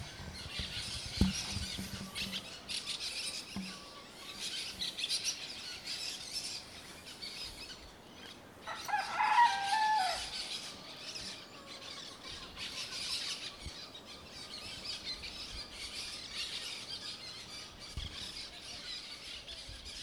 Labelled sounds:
Brown-throated Parakeet (Eupsittula pertinax)
- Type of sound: call
- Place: The Bottom, Saba, Netherlands
- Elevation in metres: 190
- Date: 2013-02-13 06:35